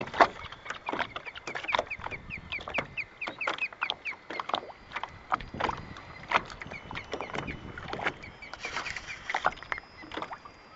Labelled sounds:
Western Osprey (Pandion haliaetus)
- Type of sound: alarm call
- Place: Yurinskiy rayon, Mari El Republic, Russian Federation
- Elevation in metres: 60
- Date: 2013-06-16 09:30